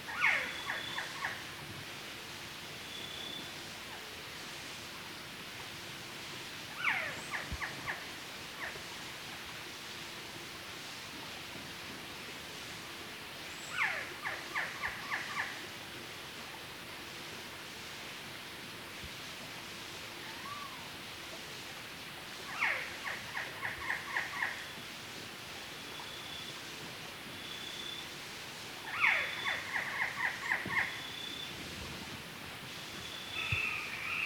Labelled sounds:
White-tipped Quetzal (Pharomachrus fulgidus)
- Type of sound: call